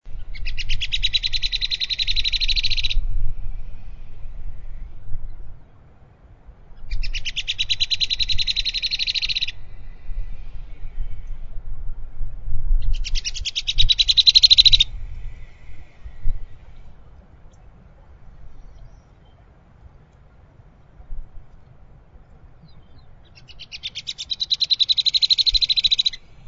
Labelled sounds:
Canyon Canastero (Asthenes pudibunda)
- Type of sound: song
- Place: Santa Eulalia Valley 3700 m, Peru
- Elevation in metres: 3700
- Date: 2010-02-22
- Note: polyepsis woodland